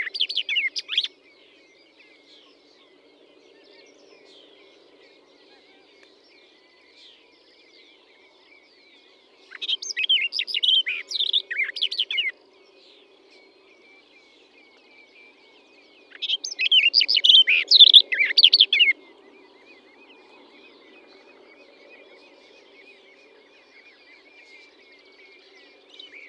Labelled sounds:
Barred Warbler (Curruca nisoria)
- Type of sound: song